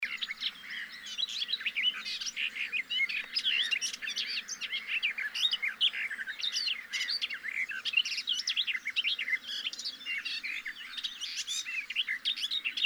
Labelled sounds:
Garden Warbler (Sylvia borin)
- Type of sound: song
- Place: Fishers Green, Lea Valley Park, United Kingdom
- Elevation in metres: 20
- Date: 2016-05-08 08:28